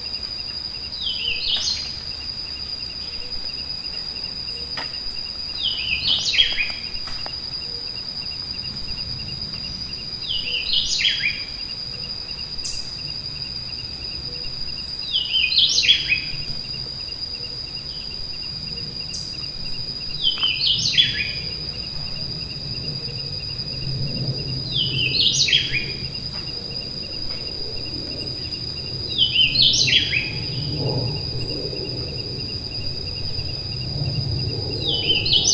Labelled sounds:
Speckle-breasted Wren (Pheugopedius sclateri)
- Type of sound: song